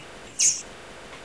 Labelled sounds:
Nelicourvi Weaver (Ploceus nelicourvi)
- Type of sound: call
- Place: Moramanga, Toamasina, Madagascar
- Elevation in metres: 1000
- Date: 2015-11-12 07:30